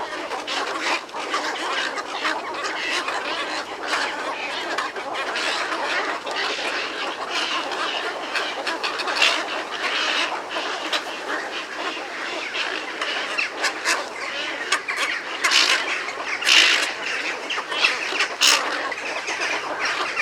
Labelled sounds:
Western Cattle Egret (Bubulcus ibis)